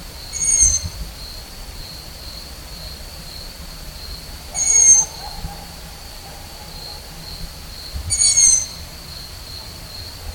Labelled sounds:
Long-eared Owl (Asio otus)
- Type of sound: begging call